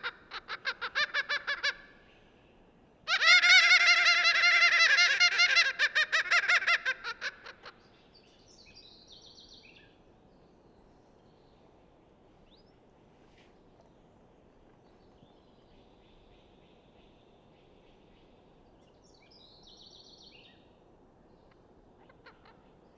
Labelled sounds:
Maroon-fronted Parrot (Rhynchopsitta terrisi)
- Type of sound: call